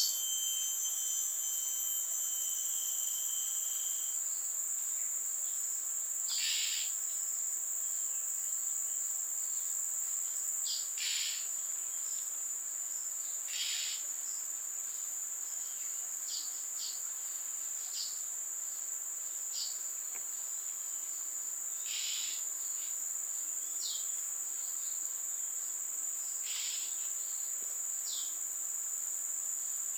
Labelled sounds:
Oriental Reed Warbler (Acrocephalus orientalis)